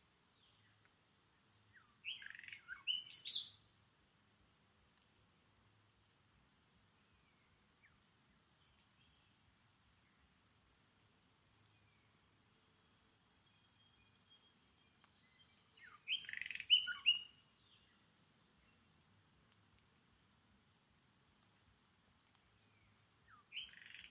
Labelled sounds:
Blue Mockingbird (Melanotis caerulescens)